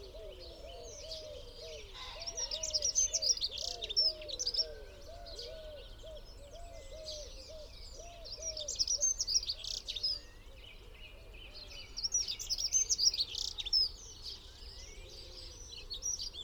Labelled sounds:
Dunnock (Prunella modularis)
- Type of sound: song